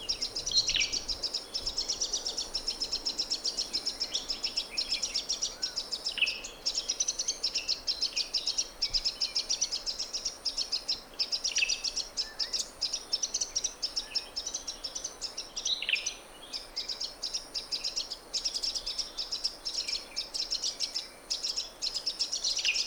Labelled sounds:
Crimson-backed Sunbird (Leptocoma minima)
- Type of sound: call